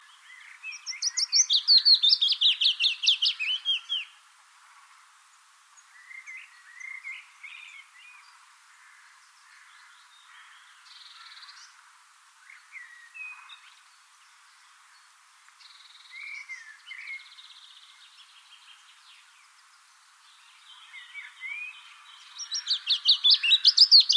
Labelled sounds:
Willow Warbler (Phylloscopus trochilus)
- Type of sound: song
- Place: Chablais de Cudrefin, VD, Switzerland
- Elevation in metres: 420
- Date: 2017-03-31 14:00